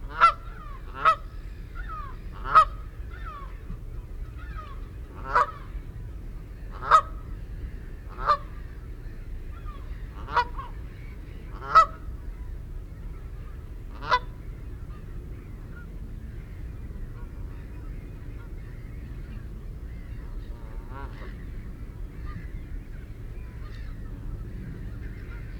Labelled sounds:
Canada Goose (Branta canadensis)
- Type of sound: call